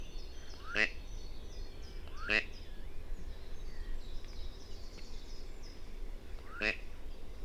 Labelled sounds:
Gadwall (Mareca strepera)
- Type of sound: call
- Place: Bernissart, Hainaut, Wallonie, Belgium
- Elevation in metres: 20
- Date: 2020-04-27 16:30
- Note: Bird hidden in the bushy vegetation. Unedited recording. Telinga Pro 5 + H5